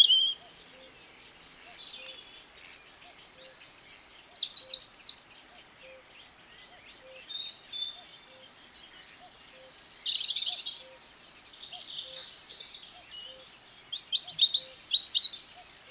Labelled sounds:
European Robin (Erithacus rubecula)
- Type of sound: song